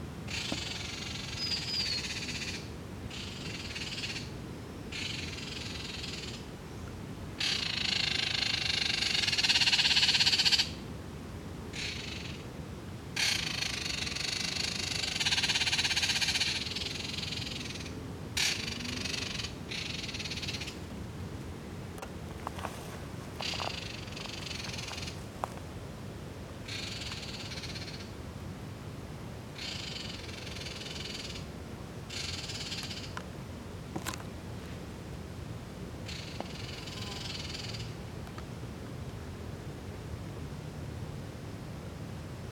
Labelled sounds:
Streak-backed Oriole (Icterus pustulatus)
- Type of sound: un grupo hacía ese sonido mientras comían
- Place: Ecoparque El Espino, Santa Tecla, La Libertad, El Salvador
- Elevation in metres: 1000
- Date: 2015-09-30 04:30